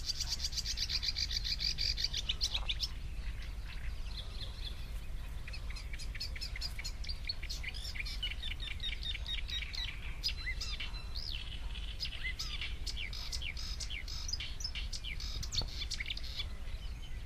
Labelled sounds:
Marsh Warbler (Acrocephalus palustris)
- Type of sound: song